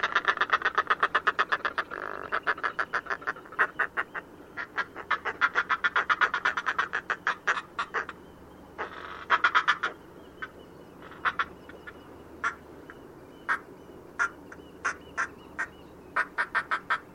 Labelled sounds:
Northern Fulmar (Fulmarus glacialis)
- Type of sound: call